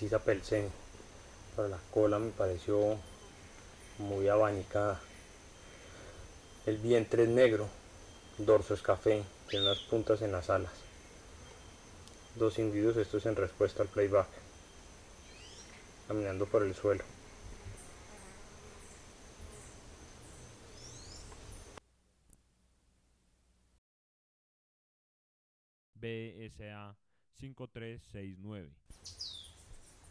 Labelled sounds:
Black-throated Antbird (Myrmophylax atrothorax)